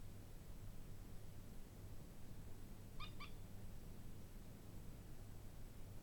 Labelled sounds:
Common Moorhen (Gallinula chloropus)
- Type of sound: call, flight call, nocturnal flight call
- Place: Stiens, Leeuwarden, Friesland, Netherlands
- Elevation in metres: 0
- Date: 2022-04-13 03:51
- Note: Zoom H5 recording unedited